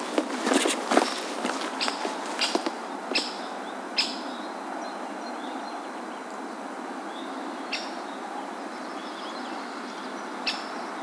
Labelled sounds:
Great Spotted Woodpecker (Dendrocopos major)
- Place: Maastricht, Maastricht, Limburg, Netherlands
- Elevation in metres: 60
- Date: 2023-04-17 12:00